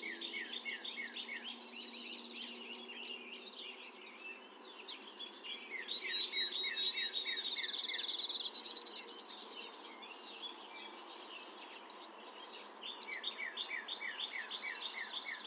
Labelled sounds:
Prairie Warbler (Setophaga discolor)
- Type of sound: song